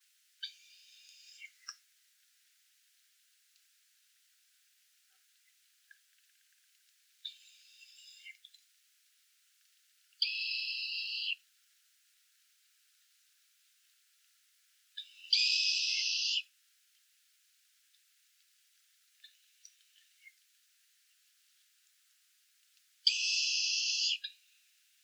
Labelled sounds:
Short-eared Owl (Asio flammeus)
- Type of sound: begging call, hatchling or nestling
- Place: Dobřichov, Kolín, Středočeský kraj, Czech Republic
- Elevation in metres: 190
- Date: 2020-06-26 00:00